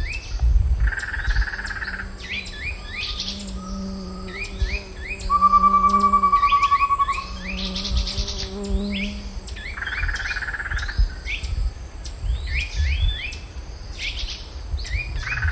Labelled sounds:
Amazonian Pygmy Owl (Glaucidium hardyi)
- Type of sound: song